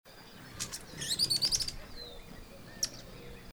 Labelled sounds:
Rivoli's Hummingbird (Eugenes fulgens)
- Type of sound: call
- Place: Portal, Arizona, United States
- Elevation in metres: 1400
- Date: 2009-05-29 18:32
- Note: one rasp and whinny--chase/interaction calls (at feeder)